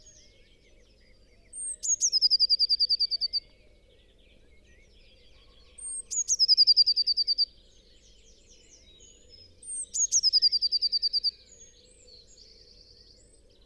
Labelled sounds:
Eurasian Blue Tit (Cyanistes caeruleus)
- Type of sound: song
- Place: Ryedale District (near Helperthorpe), North Yorkshire, England, United Kingdom
- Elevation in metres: 80
- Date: 2015-05-01 05:20